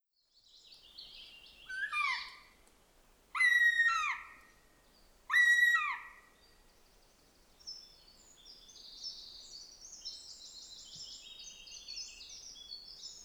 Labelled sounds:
Northern Goshawk (Accipiter gentilis)
- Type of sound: begging call
- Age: juvenile
- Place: Lögda, Åsele Municipality, Västerbottens län, Sweden
- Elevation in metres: 260
- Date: 2019-07-11 05:00